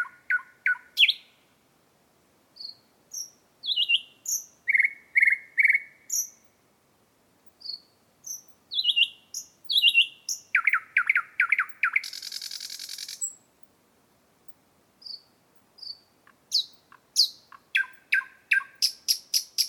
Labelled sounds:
Thrush Nightingale (Luscinia luscinia)
- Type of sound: song